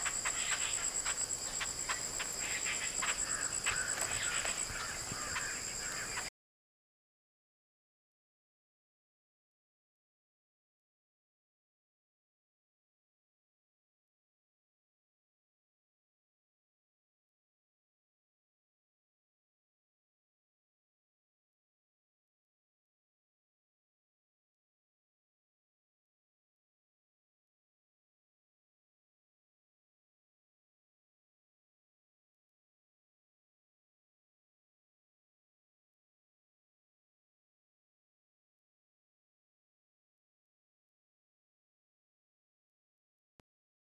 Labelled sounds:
Jungle Babbler (Argya striata)
- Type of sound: call